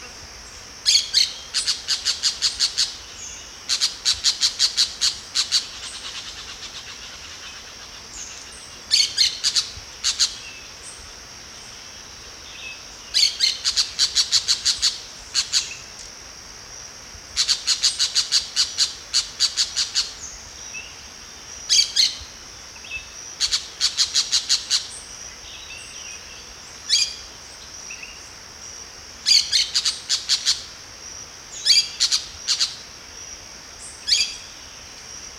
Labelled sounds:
Orange-chinned Parakeet (Brotogeris jugularis)
- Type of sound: birds near nests